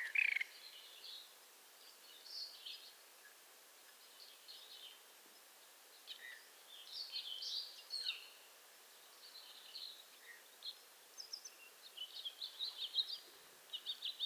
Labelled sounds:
Ash-throated Flycatcher (Myiarchus cinerascens)